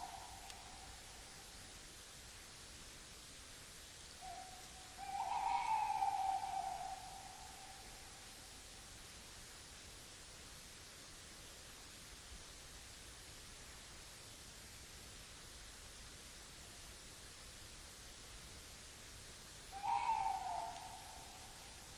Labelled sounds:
Tawny Owl (Strix aluco)